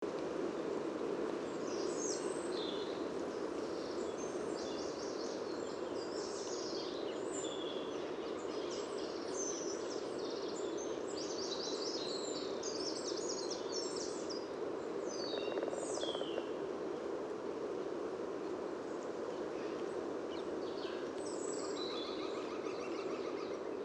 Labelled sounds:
European Green Woodpecker (Picus viridis)
- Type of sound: drumming
- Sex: male
- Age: adult
- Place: Bois de Vincennes, Paris, Île-de-France, France
- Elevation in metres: 60
- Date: 2020-03-08 09:30